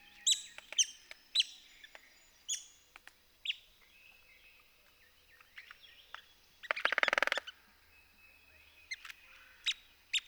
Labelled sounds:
Red-cockaded Woodpecker (Leuconotopicus borealis)